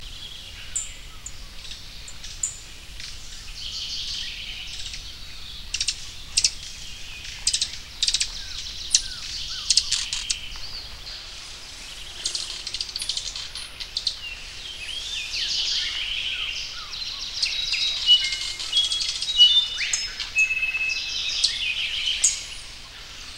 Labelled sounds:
Green-throated Mountaingem (Lampornis viridipallens)
- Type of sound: call
- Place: Lagos de Montebello, Chiapas, Mexico
- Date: 2003-04-12 08:30
- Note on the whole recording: ID certainty 80%. (Archiv. tape 166 side A track 1 seq. A)